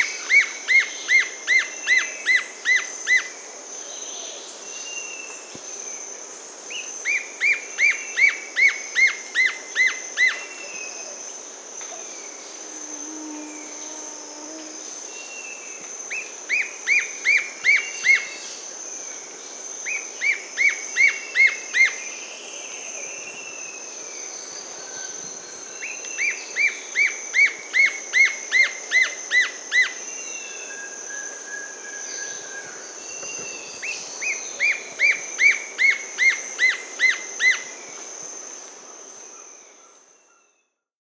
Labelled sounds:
White-flanked Antwren (Myrmotherula axillaris)
- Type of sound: song